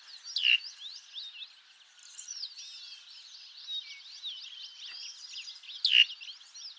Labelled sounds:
Red-winged Blackbird (Agelaius phoeniceus)
- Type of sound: call
- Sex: male
- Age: adult
- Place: Reyes Etla, Reyes Etla, Oaxaca, Mexico
- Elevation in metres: 1600
- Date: 2021-06-24 07:00